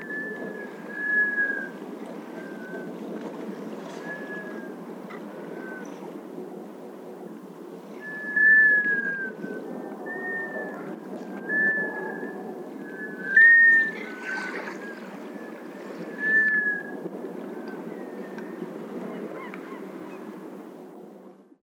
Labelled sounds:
Black Scoter (Melanitta americana)